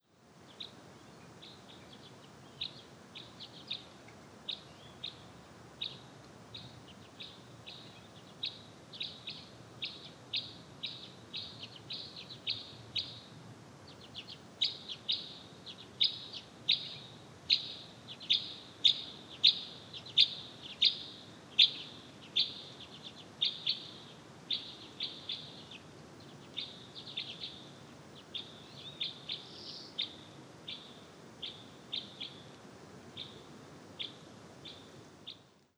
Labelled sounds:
Red Crossbill (Loxia curvirostra)
- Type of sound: flight call
- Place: Överrödå, Umeå, Västerbottens län, Sweden
- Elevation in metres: 280
- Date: 2022-01-24 13:00